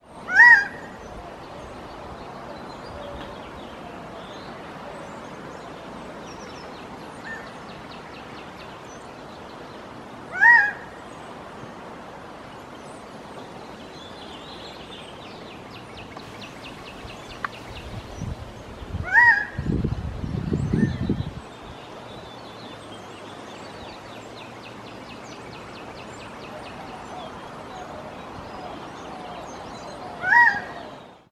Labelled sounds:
Gambel's Quail (Callipepla gambelii)
- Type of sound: call
- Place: Paton Center for Hummingbirds, Patagonia, Santa Cruz County, Arizona, United States
- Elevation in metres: 1200
- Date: 2015-04-22 15:20